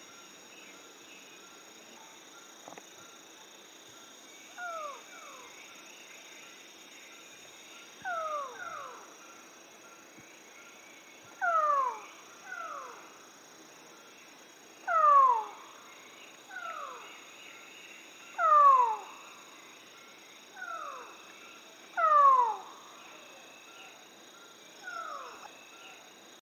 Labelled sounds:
Collared Forest Falcon (Micrastur semitorquatus)